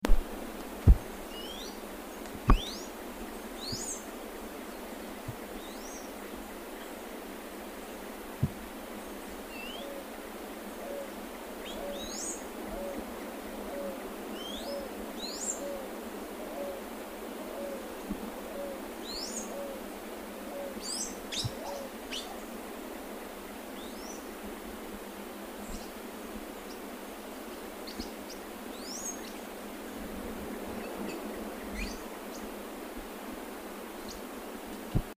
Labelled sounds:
Palm Tanager (Thraupis palmarum)
- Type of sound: call
- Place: Passo de Camaragibe, Alagoas, Brazil
- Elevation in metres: 10
- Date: 2011-06-07 08:00